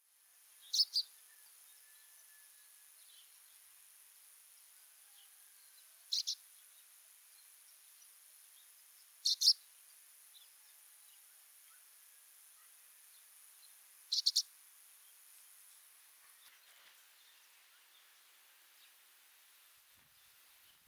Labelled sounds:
Iago Sparrow (Passer iagoensis)
- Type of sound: call
- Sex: male
- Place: Tarrafal, Santiago, Cape Verde
- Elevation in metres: 10
- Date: 2018-03-09 07:30